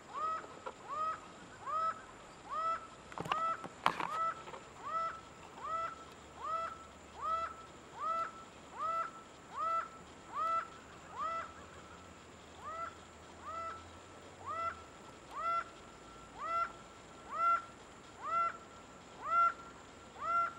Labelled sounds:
Laughing Falcon (Herpetotheres cachinnans)